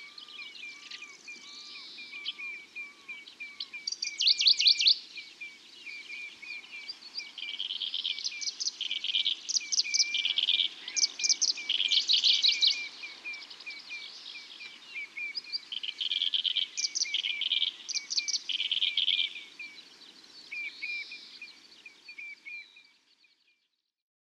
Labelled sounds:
Middendorff's Grasshopper Warbler (Helopsaltes ochotensis)
- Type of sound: song